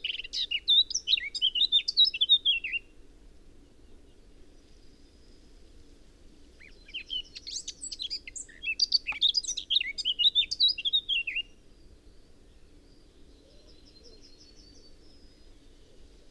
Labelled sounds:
Eurasian Blackcap (Sylvia atricapilla)
- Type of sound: song